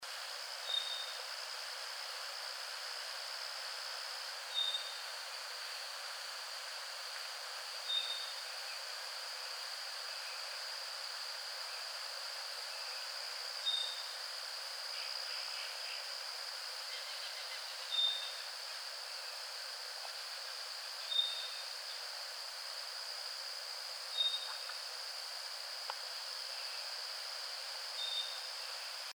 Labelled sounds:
Brown-backed Solitaire (Myadestes occidentalis)
- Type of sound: call
- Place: Tamaulipas, Rancho del Cielo, Mexico
- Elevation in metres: 1100
- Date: 1991-08-09
- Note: Natural call of bird in humid oak cloud forest